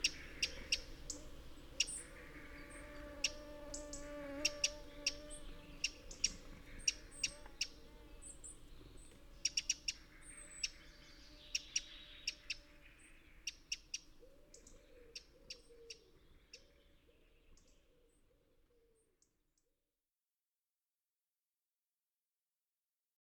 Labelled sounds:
Eurasian Wren (Troglodytes troglodytes)
- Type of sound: alarm call